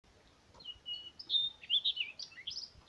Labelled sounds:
Ochre Oriole (Icterus fuertesi)
- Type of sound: song
- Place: Las Barrancas, Alvarado, Veracruz, Mexico
- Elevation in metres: 30
- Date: 2018-05-27 11:00